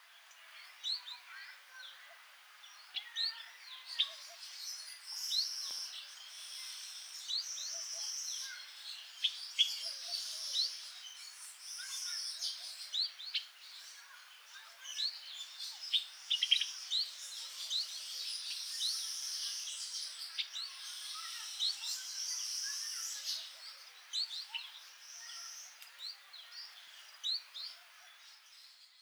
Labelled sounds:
Red-billed Firefinch (Lagonosticta senegala)
- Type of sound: call
- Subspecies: senegala
- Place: Parc national de Bamako, Mali
- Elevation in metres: 360
- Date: 2017-09-10 11:30